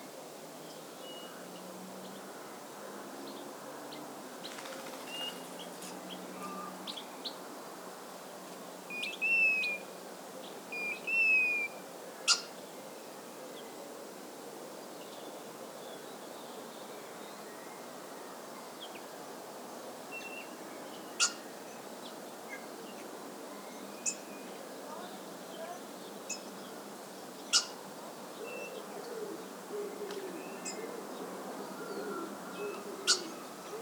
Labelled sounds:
European Golden Plover (Pluvialis apricaria)
- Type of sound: call, flight call
- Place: Knott End-on-Sea, Fylde, Lancashire, England, United Kingdom
- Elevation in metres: 0
- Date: 2021-04-23 07:10